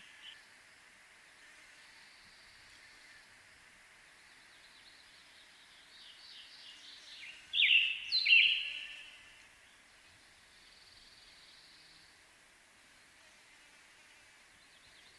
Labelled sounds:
Western Tanager (Piranga ludoviciana)
- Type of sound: song